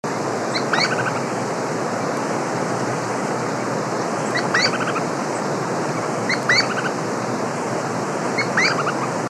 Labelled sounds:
Azara's Spinetail (Synallaxis azarae)
- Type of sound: call, song, song calls
- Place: Bolivia Cochabamba: 0.5 km NE Saila Pata, Ayopaya range, Bolivia
- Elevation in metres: 2900
- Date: 1997-10-16 15:15